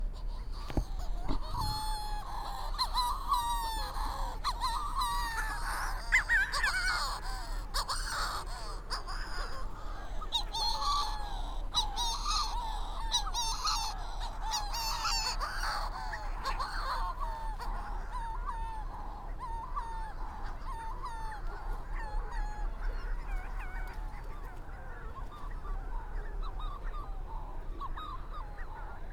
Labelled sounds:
Manx Shearwater (Puffinus puffinus)
- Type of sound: call
- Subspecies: puffinus
- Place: Marloes and St. Brides, Pembrokeshire, Wales, United Kingdom
- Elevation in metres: 30
- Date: 2016-05-20 23:46